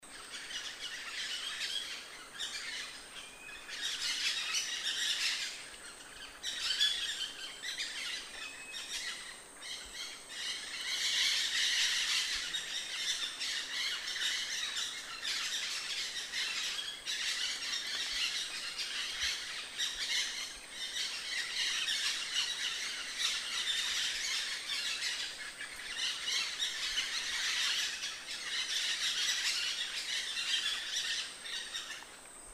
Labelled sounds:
Painted Parakeet (Pyrrhura picta)
- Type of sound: call
- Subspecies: picta
- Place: Almeirim/Pará, Brazil
- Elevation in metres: 80
- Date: 2008-09-20 15:30
- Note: Cachoeira Itapeuara - Rio Jari